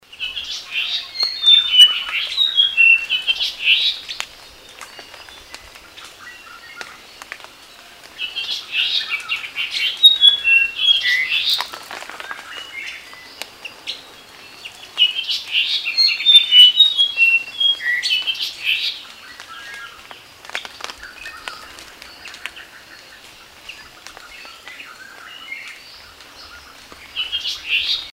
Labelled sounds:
Brown-throated Wattle-eye (Platysteira cyanea)
- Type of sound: song
- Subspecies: cyanea
- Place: Mankon Sacred Forest, Mankon, Cameroon
- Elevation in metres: 1300
- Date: 2012-04-03
- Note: what sounds like rain were seed pods being opened by birds in the canopy and all of it raining through the leaves